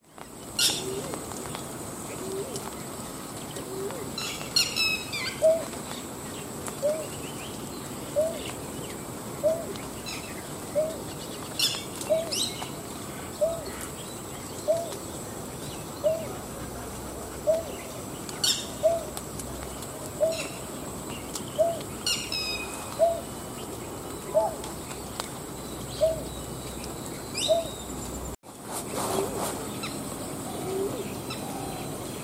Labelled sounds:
Greater Painted-snipe (Rostratula benghalensis)
- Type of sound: call
- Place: Bhugaon, near Pune, India
- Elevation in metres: 650
- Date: 2021-08-26 13:30